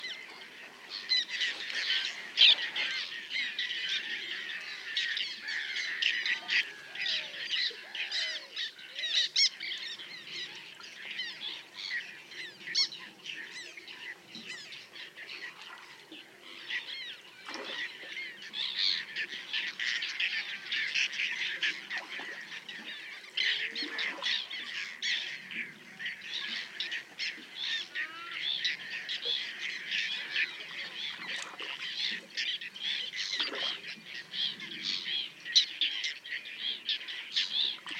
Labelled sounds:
White-winged Tern (Chlidonias leucopterus)
- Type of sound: flight call
- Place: Saint-Joachim, Loire-Atlantique, Pays de la Loire, France
- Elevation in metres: 0
- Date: 2019-06-09 00:00